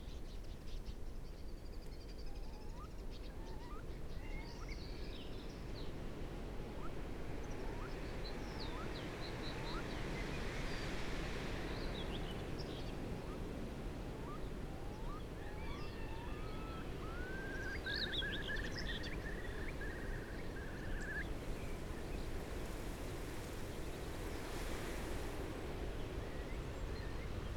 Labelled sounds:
Eurasian Curlew (Numenius arquata)
- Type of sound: song
- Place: Ryedale District (near West Heslerton), North Yorkshire, England, United Kingdom
- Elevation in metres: 170
- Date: 2015-06-15 08:37
- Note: Curlew song ... not filtered ... parabolic ... v.windy